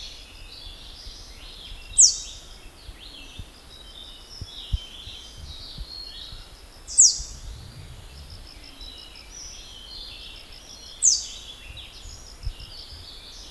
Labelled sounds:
Wetar Myzomela (Myzomela kuehni)
- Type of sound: call, song
- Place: Wetar Island, Indonesia
- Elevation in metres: 190
- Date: 2013-12-01 10:33
- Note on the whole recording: Loud calls and twice trills of song at 0:31 and 0:51 Previously published as AV19600, similar to other sound recordings of this Wetar island endemic, beside my sound recordings of related Myzomela from adjacent island of Alor, like AV20036. These bioacoustic details advanced to clarify the distinction between both allopatric taxa. So far, my contribution to describe Alor Myzomela as a new species (Irham et al. 2019)